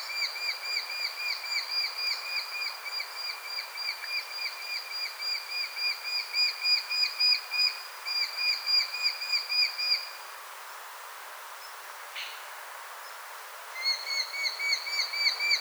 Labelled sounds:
Eurasian Hobby (Falco subbuteo)
- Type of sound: call